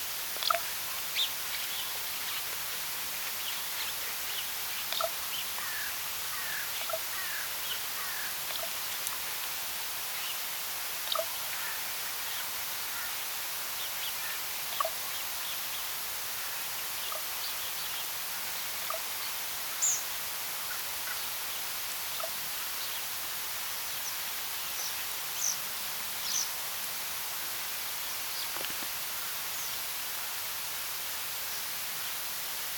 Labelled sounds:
Northern Raven (Corvus corax)
- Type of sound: flight call
- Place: Mala Mlaka, City of Zagreb, Croatia
- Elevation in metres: 110
- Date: 2022-09-04 09:30